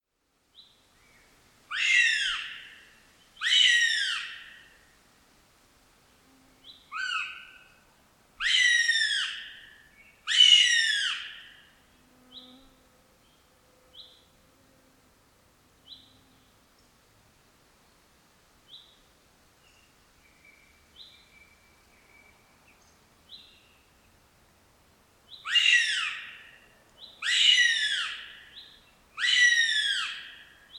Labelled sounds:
Northern Goshawk (Accipiter gentilis)
- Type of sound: begging call
- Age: juvenile
- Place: Yttertavle, Umeå, Västerbottens län, Sweden
- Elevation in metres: 10
- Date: 2020-07-07 21:00
- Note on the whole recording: Recorded during passive bioacoustic monitoring